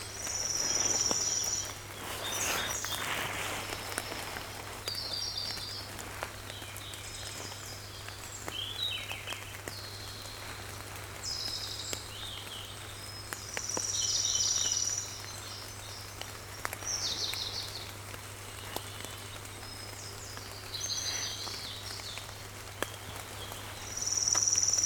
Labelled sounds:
Pale-legged Leaf Warbler (Phylloscopus tenellipes)
- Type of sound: song